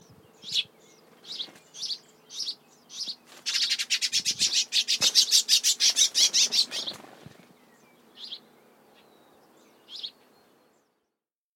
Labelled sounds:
Eurasian Tree Sparrow (Passer montanus)
- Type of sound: call
- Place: Bas-Vully, See, Fribourg, Switzerland
- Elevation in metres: 440
- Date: 2018-05-21 10:30